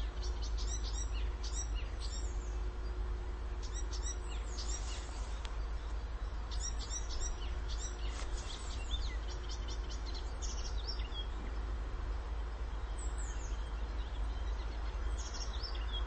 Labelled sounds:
Icterine Warbler (Hippolais icterina)
- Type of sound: song